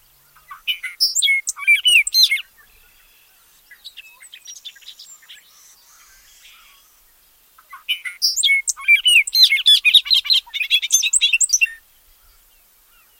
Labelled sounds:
Bobolink (Dolichonyx oryzivorus)
- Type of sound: song